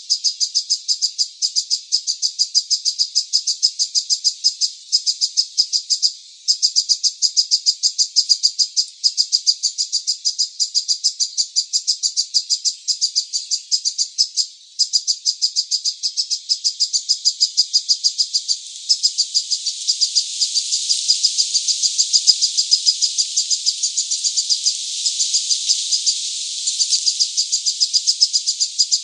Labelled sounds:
Pemba Sunbird (Cinnyris pembae)
- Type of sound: alarm call